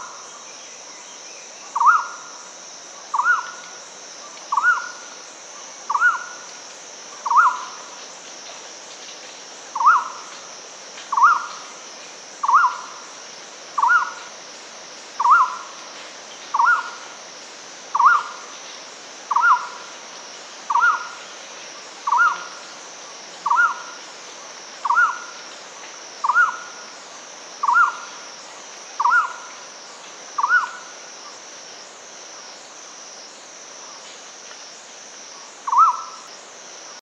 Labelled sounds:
Necklaced Barbet (Psilopogon auricularis)
- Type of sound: song